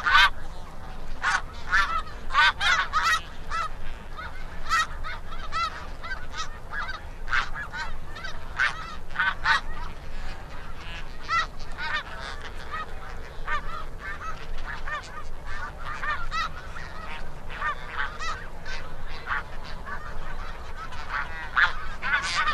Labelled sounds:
Snow Goose (Anser caerulescens)
- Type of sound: call